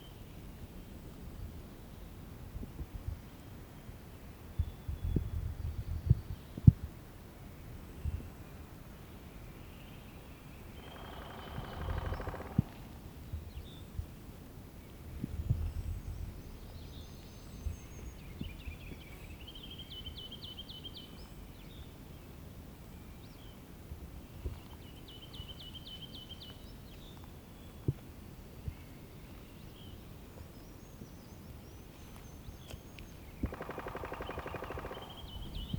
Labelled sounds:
American Three-toed Woodpecker (Picoides dorsalis)
- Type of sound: drumming